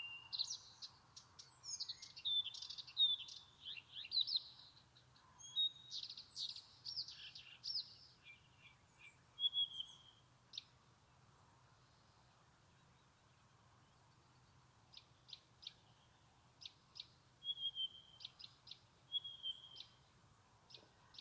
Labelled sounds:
Blyth's Reed Warbler (Acrocephalus dumetorum)
- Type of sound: song